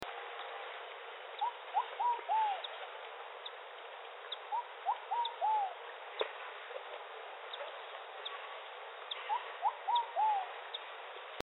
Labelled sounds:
Ruddy Pigeon (Patagioenas subvinacea)
- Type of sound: song
- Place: Finca Costa Rica, Amalfi, Antioquia, Colombia
- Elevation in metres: 1800
- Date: 2008-02-07 10:15
- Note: Bird not seen, filtered to stand out